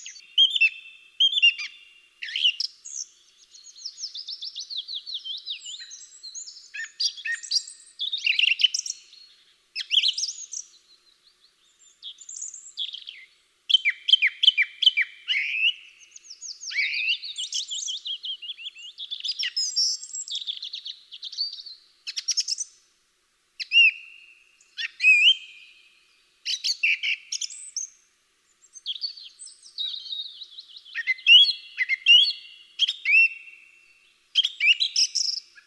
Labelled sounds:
Song Thrush (Turdus philomelos)
- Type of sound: song